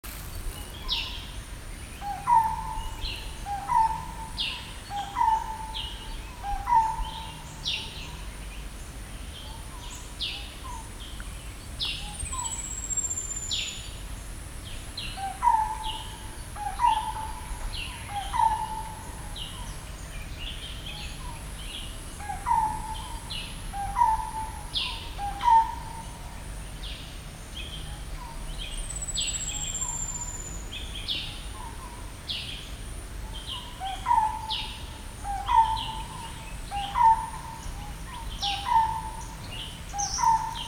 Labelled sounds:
Lineated Barbet (Psilopogon lineatus)
- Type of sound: song
- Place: Ban Maka, Kaeng Krachan, Phetchaburi, Thailand
- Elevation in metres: 130
- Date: 2019-01-07 14:30